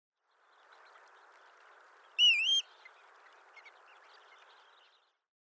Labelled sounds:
Grey Plover (Pluvialis squatarola)
- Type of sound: flight call
- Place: Fiesta Island, San Diego, California, United States
- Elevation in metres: 0
- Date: 2012-11-25 09:34